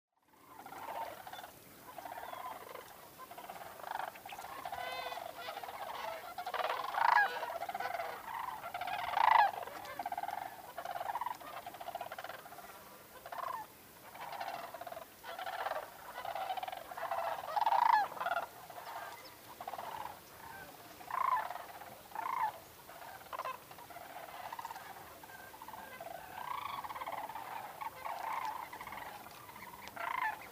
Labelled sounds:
Sandhill Crane (Antigone canadensis)
- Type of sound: call, flight call
- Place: Cibola National Wildlife Refuge (near Cibola), La Paz County, Arizona, United States
- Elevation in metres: 70
- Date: 2018-01-17 15:41
- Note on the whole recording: 400 in field, the louder calls in flight